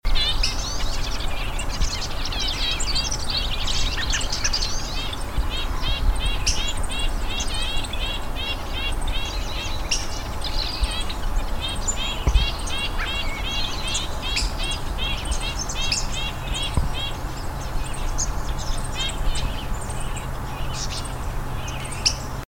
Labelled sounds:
Black-headed Grosbeak (Pheucticus melanocephalus)
- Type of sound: call
- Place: Pedder Bay, Metchosin, Vancouver Island, BC, Canada
- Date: 2012-07-25 06:09